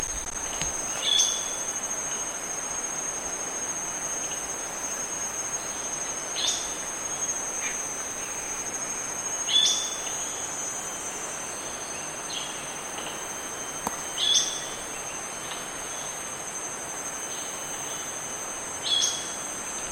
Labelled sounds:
Buff-vented Bulbul (Iole crypta)
- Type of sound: call
- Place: Ulu Guar, Kuala Kangsar, Manong, Perak, Malaysia
- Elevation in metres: 550
- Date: 2013-08-31 10:30